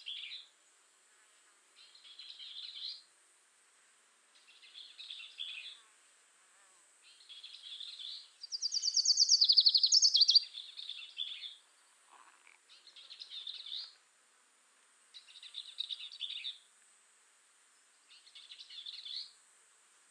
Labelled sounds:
Lucy's Warbler (Leiothlypis luciae)
- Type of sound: song